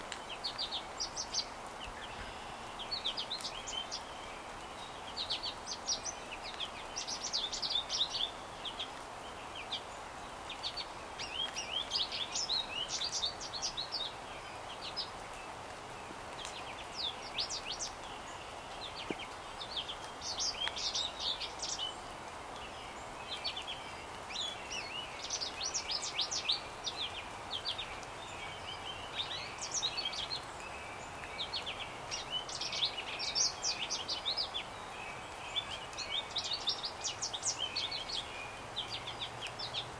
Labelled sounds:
American Goldfinch (Spinus tristis)
- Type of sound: song
- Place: Sainte-Anne-de-Bellevue, Montreal, Quebec, Canada
- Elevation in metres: 40
- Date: 2014-04-26 18:18
- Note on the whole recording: Bird singing from atop a Pinus sp. at the entrance of the Morgan Arboretum. Recorded from under the tree during light rain. Modifications:HPF800 Amp10